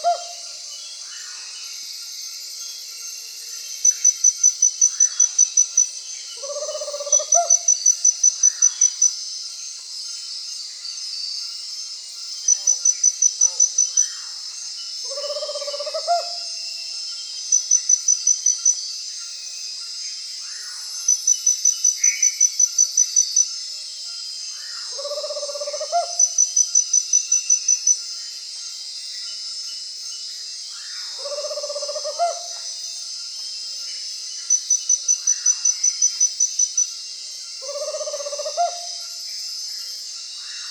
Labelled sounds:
Tropical Screech Owl (Megascops choliba)
- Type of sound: song